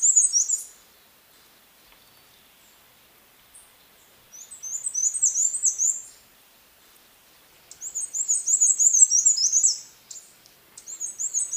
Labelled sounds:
Black-and-white Warbler (Mniotilta varia)
- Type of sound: song